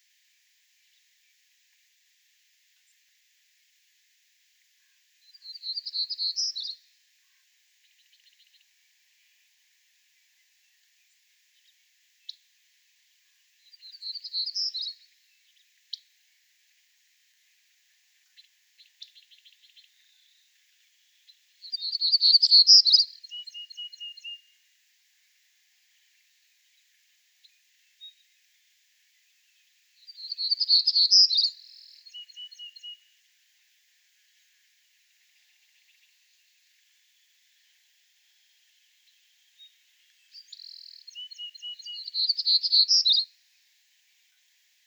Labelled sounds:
Black-throated Grey Warbler (Setophaga nigrescens)
- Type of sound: song